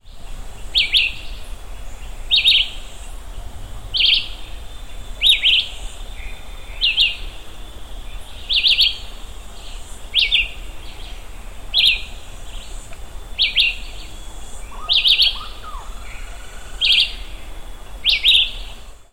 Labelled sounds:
Chivi Vireo (Vireo chivi)
- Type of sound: song
- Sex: male
- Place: Intervales State Park, Guapiara, São Paulo State, Brazil
- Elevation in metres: 850
- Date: 2002-12-20 09:00
- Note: bird singing in the atlantic rainforest